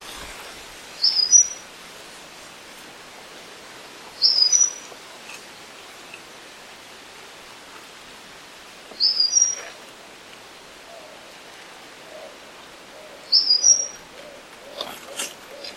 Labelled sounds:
Banda Myzomela (Myzomela boiei)
- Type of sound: song
- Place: Yamdena, West Maluku Tenggara, Maluku, Indonesia
- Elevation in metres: 90
- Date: 2014-10-21 09:30